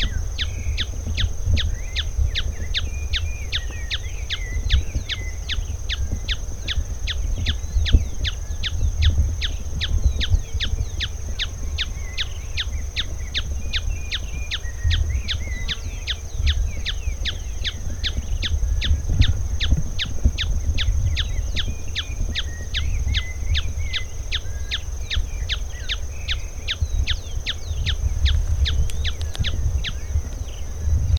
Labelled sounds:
Planalto Tapaculo (Scytalopus pachecoi)
- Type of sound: song